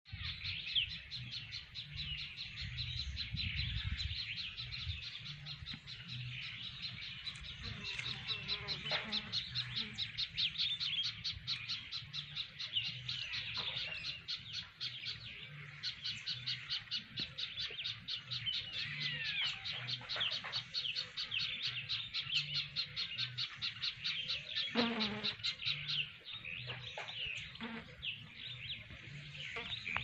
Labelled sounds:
Scarlet-chested Sunbird (Chalcomitra senegalensis)
- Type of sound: alarm call
- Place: Mandegee farm, oloitoktok, Kenya
- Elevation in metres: 1500
- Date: 2021-02-09 14:44